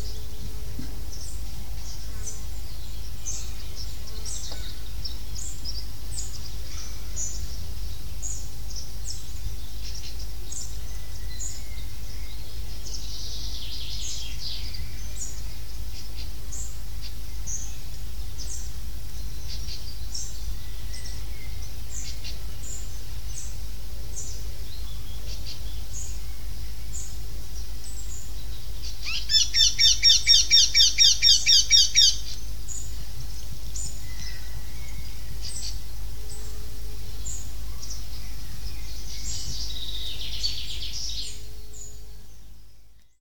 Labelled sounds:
Eurasian Wryneck (Jynx torquilla)
- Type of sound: song